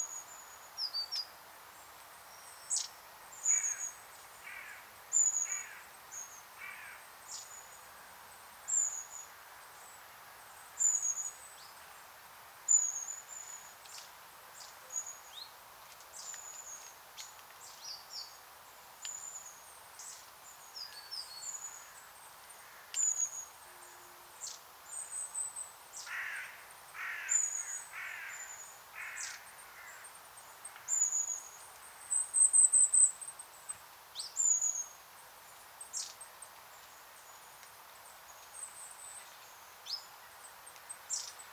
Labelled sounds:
Long-tailed Tit (Aegithalos caudatus)
- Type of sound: call